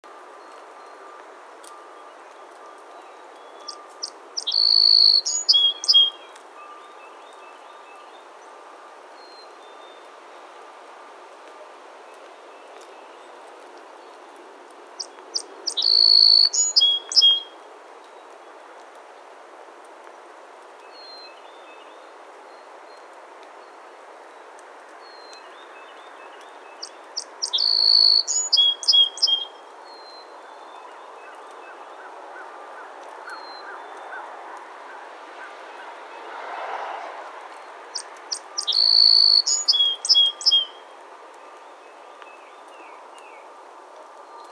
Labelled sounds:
Song Sparrow (Melospiza melodia)
- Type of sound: song
- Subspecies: melodia
- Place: Lake Massapoag, Sharon, Norfolk County, Massachusetts, United States
- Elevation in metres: 70
- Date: 2019-03-23 09:00